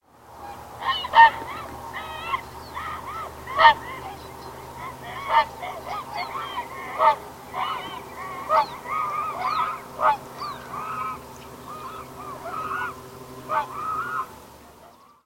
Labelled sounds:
Whooper Swan (Cygnus cygnus)
- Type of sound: call
- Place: Vuontee, Laukaa, Central Finland, Finland
- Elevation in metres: 90
- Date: 2007-09-24 06:00